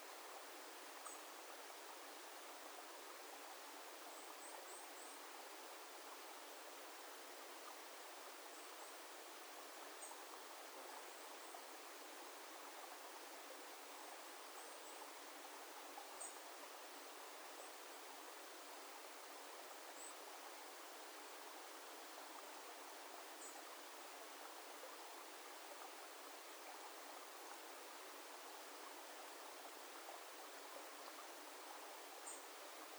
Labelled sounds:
European Robin (Erithacus rubecula)
- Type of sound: call